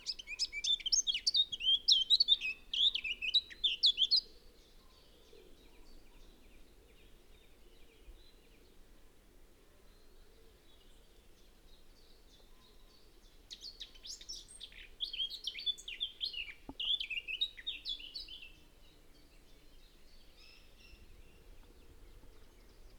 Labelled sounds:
Eurasian Blackcap (Sylvia atricapilla)
- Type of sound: song